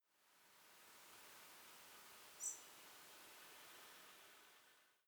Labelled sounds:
Spotted Flycatcher (Muscicapa striata)
- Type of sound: call
- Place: Gmina Ustrzyki Dolne (near Brzegi Dolne), bieszczadzki, Województwo podkarpackie, Poland
- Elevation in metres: 440
- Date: 2020-07-20 04:40